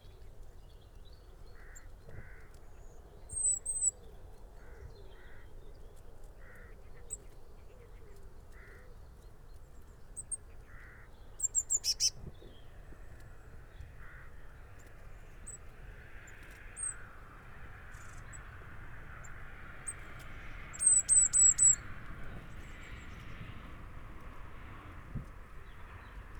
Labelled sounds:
Eurasian Blue Tit (Cyanistes caeruleus)